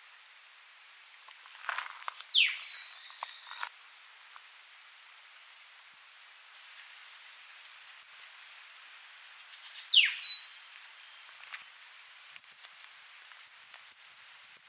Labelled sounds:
White-bellied Thicket Fantail (Rhipidura leucothorax)
- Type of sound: song